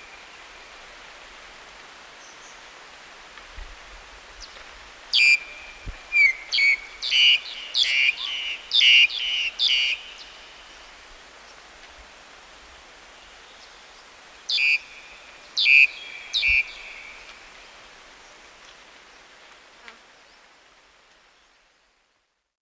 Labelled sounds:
Black-collared Starling (Gracupica nigricollis)
- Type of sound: song